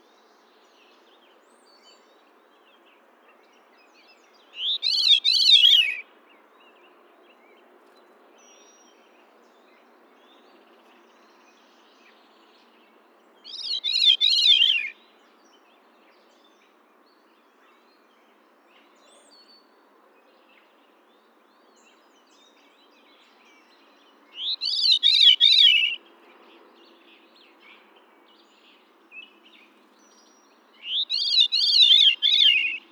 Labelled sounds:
Veery (Catharus fuscescens)